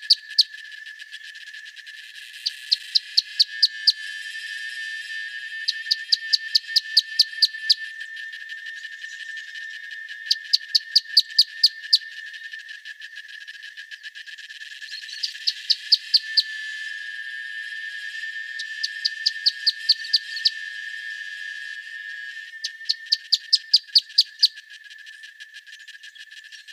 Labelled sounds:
Bolivian Earthcreeper (Tarphonomus harterti)